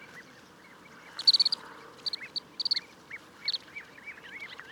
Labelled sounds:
Temminck's Stint (Calidris temminckii)
- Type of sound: call
- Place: Rødbyhavn, Denmark
- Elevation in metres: 0
- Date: 2009-08-04 06:27